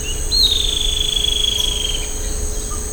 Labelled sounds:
Streak-headed Woodcreeper (Lepidocolaptes souleyetii)
- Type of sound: song
- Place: Rio Torti, Torti, Panama
- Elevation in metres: 100
- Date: 2018-04-24 14:55
- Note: The only time this bird sang during the 10 minutes we were in the area